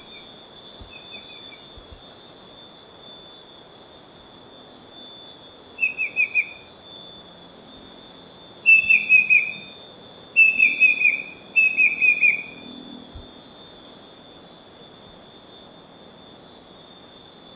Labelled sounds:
Banded Bay Cuckoo (Cacomantis sonneratii)
- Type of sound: song
- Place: Carita, West Java, Indonesia
- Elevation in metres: 240
- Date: 1996-04-01